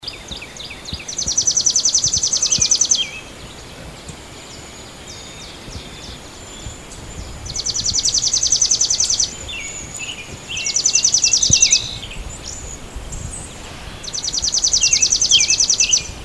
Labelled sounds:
Chipping Sparrow (Spizella passerina)
- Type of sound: song
- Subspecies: passerina
- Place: Knoxville, Tennessee, United States
- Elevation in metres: 100
- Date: 2009-06-18